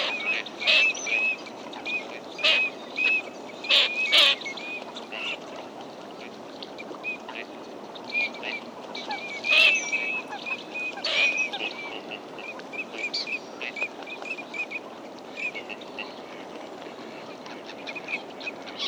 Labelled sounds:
Eurasian Teal (Anas crecca)
- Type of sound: call